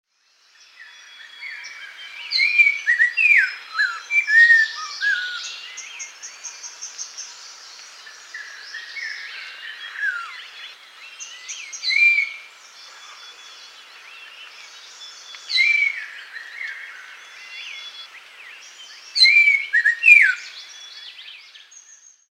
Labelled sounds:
Grey-sided Laughingthrush (Pterorhinus caerulatus)
- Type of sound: song
- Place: Yongkola, Bhutan
- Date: 2005-04-24